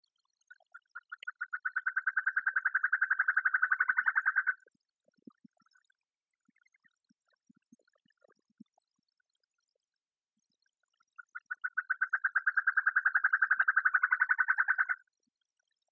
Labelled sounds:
Amazonian Antshrike (Thamnophilus amazonicus)
- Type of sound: song
- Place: Floresta Ombrófila de Transição, Mata da Água Fria, Guaraí, Tocantins, Brazil
- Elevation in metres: 280
- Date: 2014-03-17 07:30